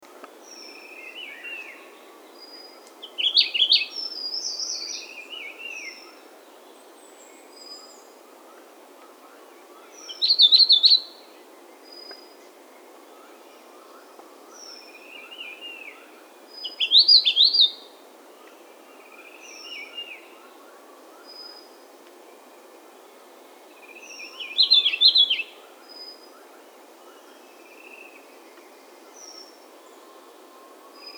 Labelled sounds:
Whistler's Warbler (Phylloscopus whistleri)
- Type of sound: song
- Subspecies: nemoralis
- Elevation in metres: 2400
- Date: 2013-04-09 07:48
- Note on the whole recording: The same bird as XC157825